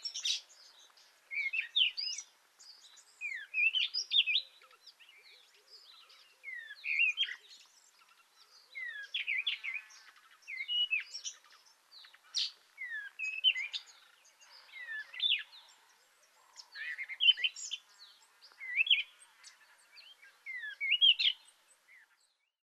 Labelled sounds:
Cape Robin-Chat (Cossypha caffra)
- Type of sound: song